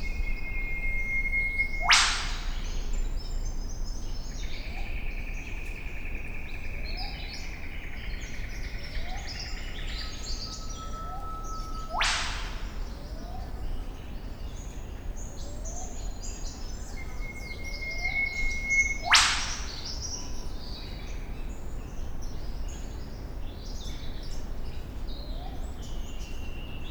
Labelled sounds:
Eastern Whipbird (Psophodes olivaceus)
- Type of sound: song